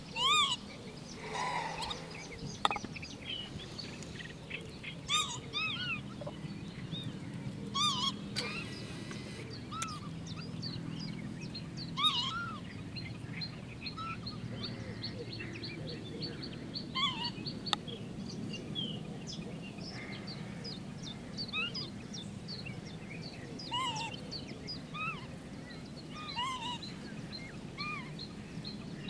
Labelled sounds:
Northern Lapwing (Vanellus vanellus)
- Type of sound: call
- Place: Dahme-Spreewald (near Heidesee), Brandenburg, Germany
- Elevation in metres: 40
- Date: 2018-06-28 06:35